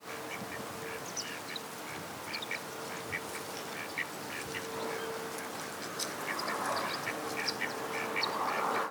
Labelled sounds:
Mallard (Anas platyrhynchos)
- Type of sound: call
- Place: Altura, Castro Marim, Faro, Portugal
- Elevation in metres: 30
- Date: 2019-11-13 17:08